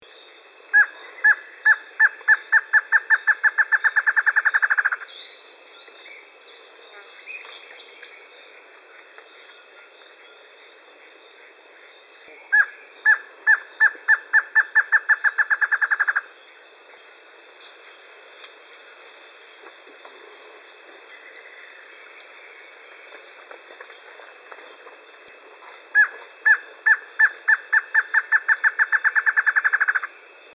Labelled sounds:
Natterer's Slaty Antshrike (Thamnophilus stictocephalus)
- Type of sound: song
- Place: Cristalino Jungle Lodge, MT, Brazil
- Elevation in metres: 250
- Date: 2009-09-03 06:40